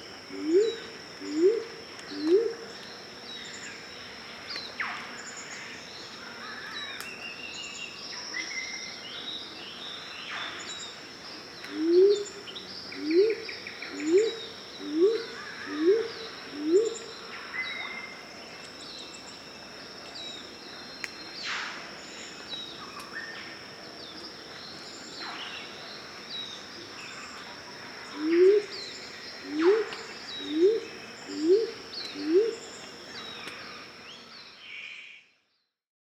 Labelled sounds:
Superb Fruit Dove (Ptilinopus superbus)
- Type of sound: song